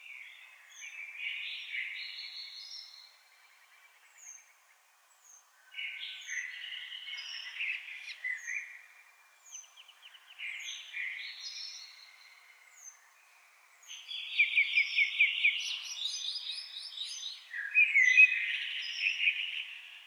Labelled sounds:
Chinese Blackbird (Turdus mandarinus)